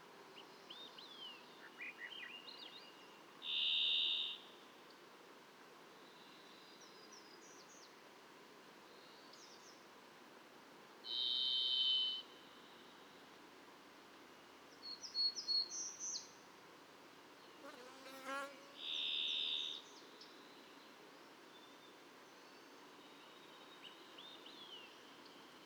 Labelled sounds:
Townsend's Warbler (Setophaga townsendi)
- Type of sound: song